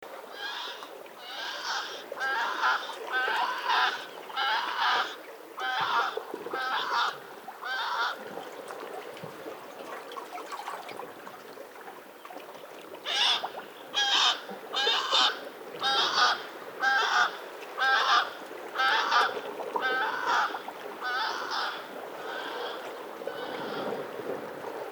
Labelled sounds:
Audouin's Gull (Ichthyaetus audouinii)
- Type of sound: flight call, migration
- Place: Bonifacio, Corse-du-Sud, Corsica, France
- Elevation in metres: 0
- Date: 2010-04-14 07:30